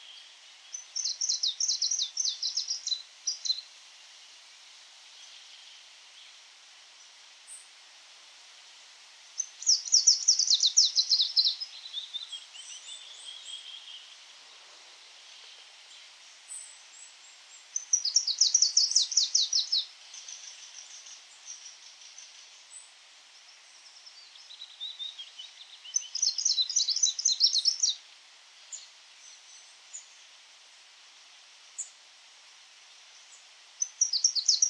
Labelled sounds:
Greenish Warbler (Phylloscopus trochiloides)
- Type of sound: song